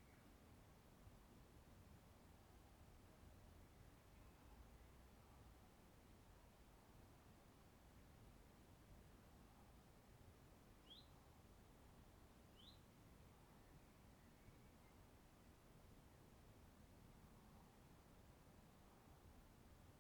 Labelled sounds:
Common Chiffchaff (Phylloscopus collybita)